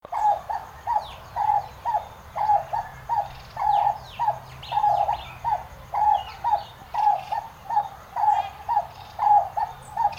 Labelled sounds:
Ring-necked Dove (Streptopelia capicola)
- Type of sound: call
- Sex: male
- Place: Fleurdal, Bloemfontein, Free State, South Africa
- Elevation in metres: 1400
- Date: 2020-04-17 18:30